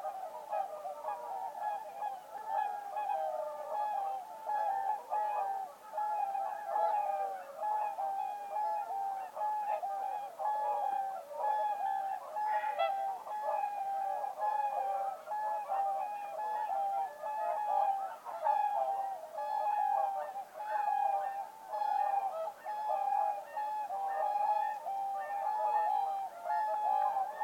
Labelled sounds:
Whooper Swan (Cygnus cygnus)